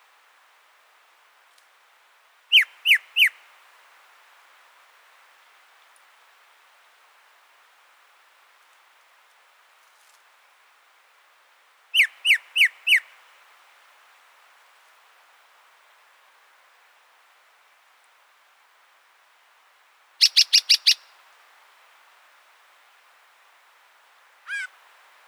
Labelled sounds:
Yellow-breasted Chat (Icteria virens)
- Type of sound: song